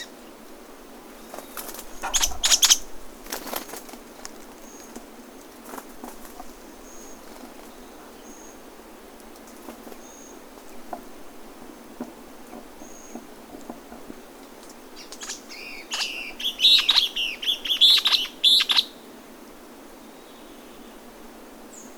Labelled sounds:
Yellow-bellied Elaenia (Elaenia flavogaster)